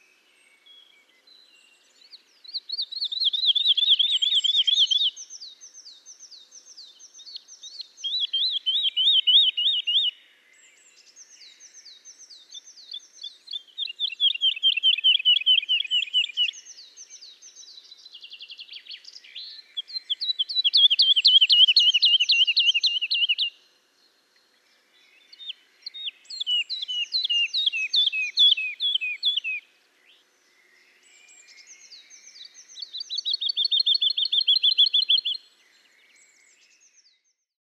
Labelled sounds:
Woodlark (Lullula arborea)
- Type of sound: song